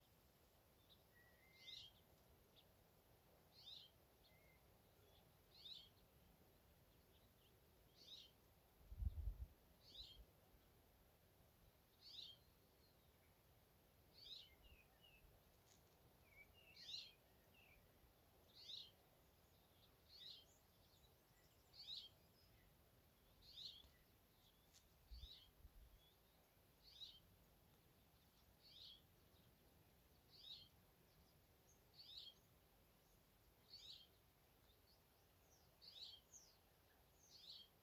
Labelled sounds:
Rock Sparrow (Petronia petronia)
- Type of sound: song
- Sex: male
- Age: adult
- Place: Sila National Park, Province of Cosenza, Calabria, Italy
- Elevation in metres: 1600
- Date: 2022-03-24 13:19
- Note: T/RIG-2